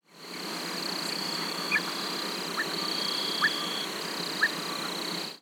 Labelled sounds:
Inland Dotterel (Peltohyas australis)
- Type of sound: call
- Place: Tibooburra, Unincorporated Far West, New South Wales, Australia
- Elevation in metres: 130
- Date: 2020-08-28 18:00